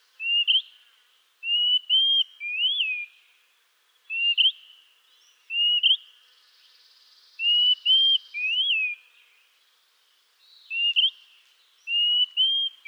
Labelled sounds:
Greater Pewee (Contopus pertinax)
- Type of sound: song